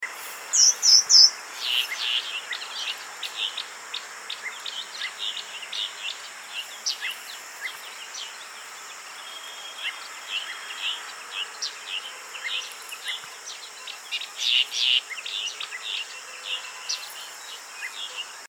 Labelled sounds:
White-shouldered Black Tit (Melaniparus guineensis)
- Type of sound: call
- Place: Shai Hills Reserve, Ghana
- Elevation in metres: 80
- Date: 2016-04-19